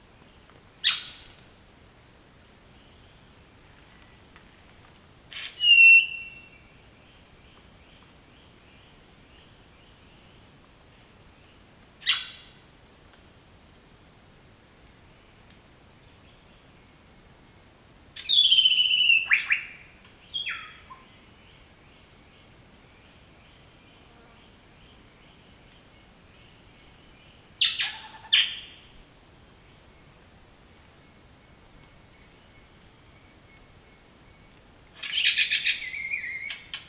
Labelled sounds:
Tooth-billed Bowerbird (Scenopoeetes dentirostris)
- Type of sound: song